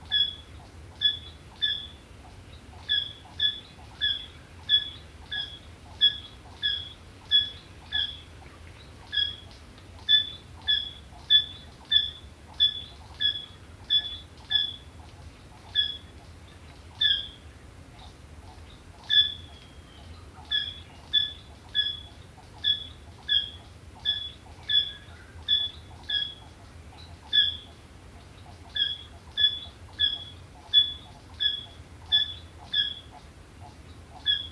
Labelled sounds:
Chestnut Wattle-eye (Platysteira castanea)
- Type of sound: call